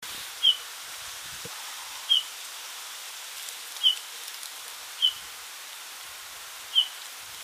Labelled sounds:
Eurasian Bullfinch (Pyrrhula pyrrhula)
- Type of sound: call
- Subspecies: pileata
- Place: Burnham-Overy-Staithe, Norfolk, United Kingdom
- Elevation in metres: 18